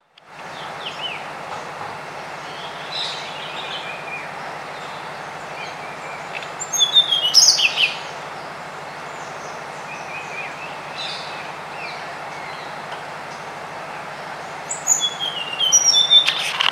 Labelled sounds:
Tickell's Blue Flycatcher (Cyornis tickelliae)
- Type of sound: song
- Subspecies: tickelliae
- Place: Galibore Nature Camp, Ramanagara, Karnataka, India
- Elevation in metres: 380
- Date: 2021-08-15 08:20